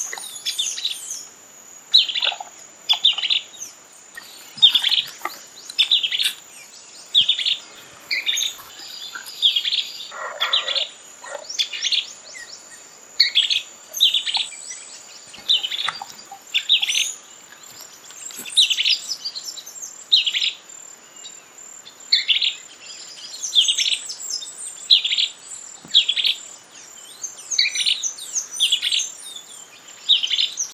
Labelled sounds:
Mouse-colored Tyrannulet (Phaeomyias murina)
- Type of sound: song